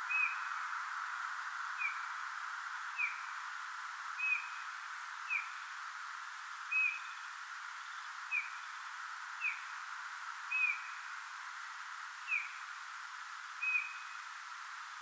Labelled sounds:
Eurasian Bullfinch (Pyrrhula pyrrhula)